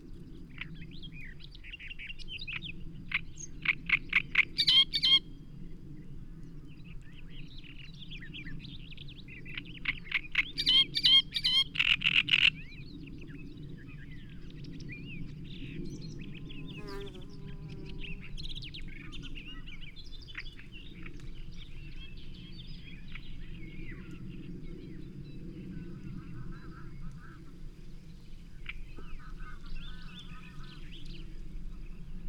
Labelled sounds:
Great Reed Warbler (Acrocephalus arundinaceus)
- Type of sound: song